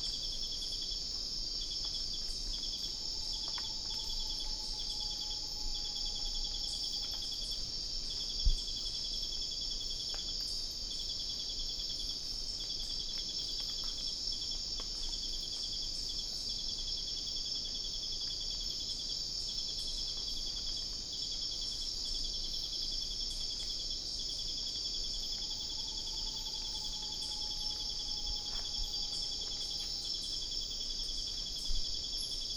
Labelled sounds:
Foothill Screech Owl (Megascops roraimae)
- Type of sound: song